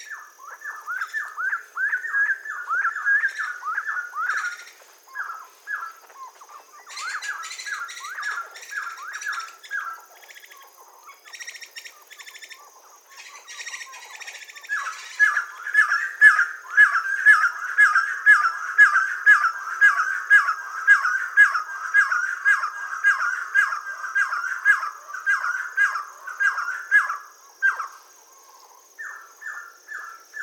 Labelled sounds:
Rufous-breasted Wood Quail (Odontophorus speciosus)